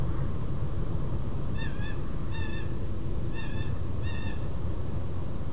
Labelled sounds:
Eurasian Coot (Fulica atra)
- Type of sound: flight call, nocturnal flight call
- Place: Great Britain (near Hunmanby), North Yorkshire, England, United Kingdom
- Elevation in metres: 60
- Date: 2021-05-29 02:27